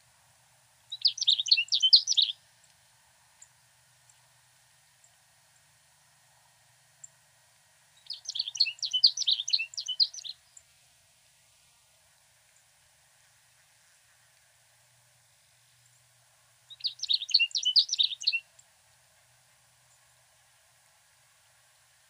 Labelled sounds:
Bell's Sparrow (Artemisiospiza belli)
- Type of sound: song